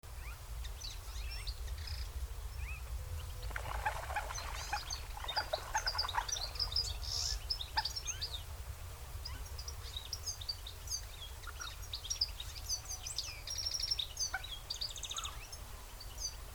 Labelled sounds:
European Goldfinch (Carduelis carduelis)
- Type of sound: call, song
- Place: laguna del rincón, córdoba, andalucía, Spain
- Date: 2017-04-10